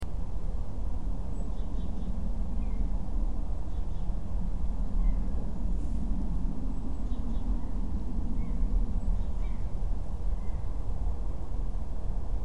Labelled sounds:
Great Tit (Parus major)
- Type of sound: song
- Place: Bagmere Nature Reserve, Cheshire, United Kingdom
- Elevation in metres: 70
- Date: 2018-02-22 16:30